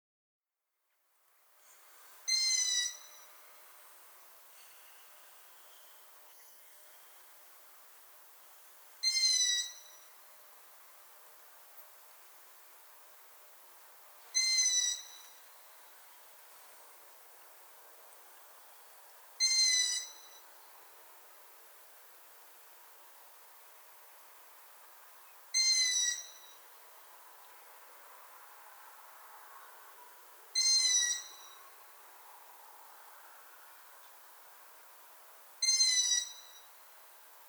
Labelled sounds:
Long-eared Owl (Asio otus)
- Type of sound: begging call
- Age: juvenile
- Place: Hjellum, Stange, Norway
- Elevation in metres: 140
- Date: 2014-06-09 00:30